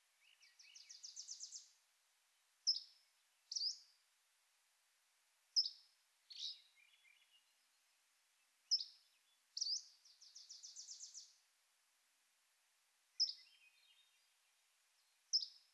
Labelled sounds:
American Dusky Flycatcher (Empidonax oberholseri)
- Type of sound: song